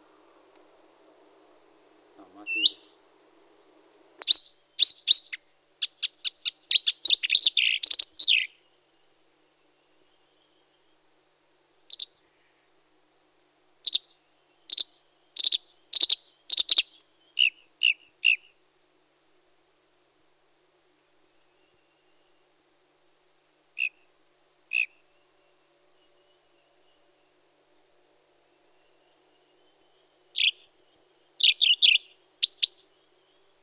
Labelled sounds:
Marsh Warbler (Acrocephalus palustris)
- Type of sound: song